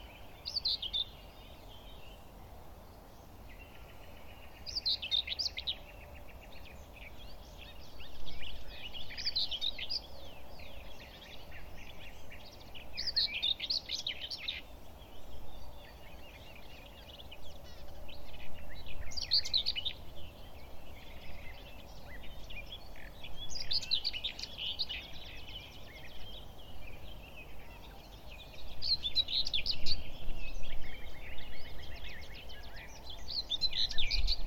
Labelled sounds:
Common Whitethroat (Curruca communis)
- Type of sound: song
- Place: Altmarkkreis Salzwedel (near Klötze), Sachsen-Anhalt, Germany
- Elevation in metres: 60
- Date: 2021-05-03 06:22